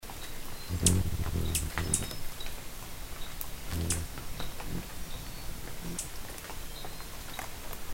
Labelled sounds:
Emerald-bellied Puffleg (Eriocnemis aline)
- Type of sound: call, calls/wing whirs
- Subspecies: dybowskii
- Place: ACP Abra Patricia-Alto Nieva, San Martín, Peru
- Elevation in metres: 2230
- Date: 2008-05-20 07:45
- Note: It buzzed me from out of nowhere, and I didn't have time to get my mike plugged in, and used the mikes built into the R-09. That means this is a stereo recording, not that it matters much!